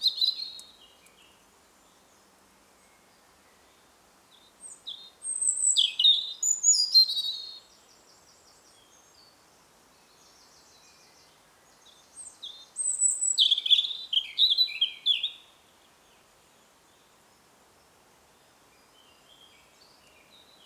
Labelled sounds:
European Robin (Erithacus rubecula)
- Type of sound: song